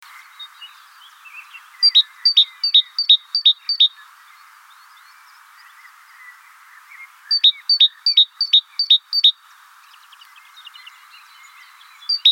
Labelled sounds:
Great Tit (Parus major)
- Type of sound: song
- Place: Augsburg, Siebentischwald, near Preßmarsches Gut, Germany
- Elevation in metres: 500
- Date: 2016-04-22 08:00
- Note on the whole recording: in mixed forest - at a treelined lane by a large open area -sound was trapped - recorder was fastened there in a apple tree